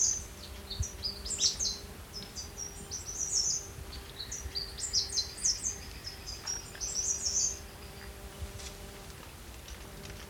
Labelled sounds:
White-lored Warbler (Myiothlypis conspicillata)